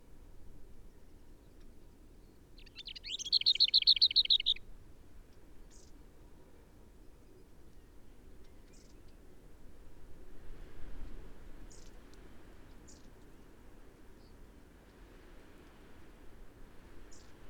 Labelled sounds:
Lesser Whitethroat (Curruca curruca)
- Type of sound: song
- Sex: male
- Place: Ryedale District (near Helperthorpe), North Yorkshire, England, United Kingdom
- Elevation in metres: 80
- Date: 2014-04-14 06:17